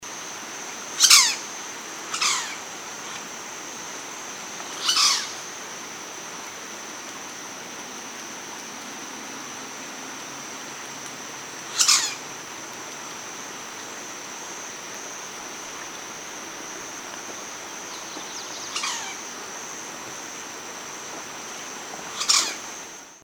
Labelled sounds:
Scaly-breasted Woodpecker (Celeus grammicus)
- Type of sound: Call
- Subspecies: subcervinus
- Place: Serra dos Carajás. Águas Claras, Brazil
- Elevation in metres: 500
- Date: 2002-01-30 13:19
- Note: Terra firme forest edge on steep hillside. Natural calls of two birds. On playback the birds approached and started fighting, eventually falling to the ground where they continued struggling